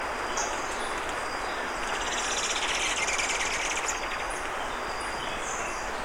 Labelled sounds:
Ochre-breasted Brushfinch (Atlapetes semirufus)
- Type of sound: call
- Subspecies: benedetii
- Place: Yacambu NP, Lara, Venezuela
- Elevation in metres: 1300
- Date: 1996-07-04 08:30
- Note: ID certainty 100%. (Archiv. tape 45 side B track 6 seq. A)